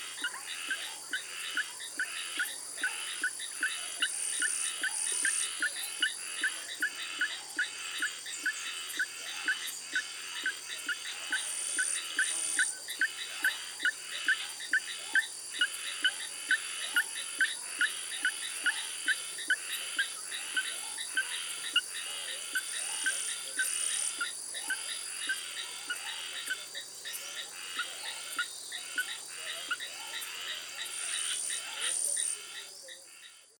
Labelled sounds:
Paint-billed Crake (Neocrex erythrops)
- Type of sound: song